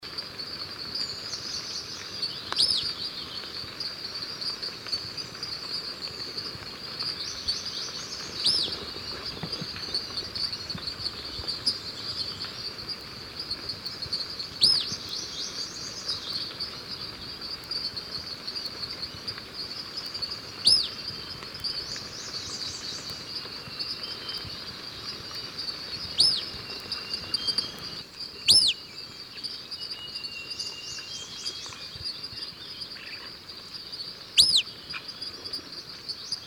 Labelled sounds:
Sierran Elaenia (Elaenia pallatangae)
- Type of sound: call
- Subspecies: pallatangae
- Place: El Oro: 7.3 km SSE Uzhcurumi, Ecuador
- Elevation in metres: 1500
- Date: 1991-02-15 06:45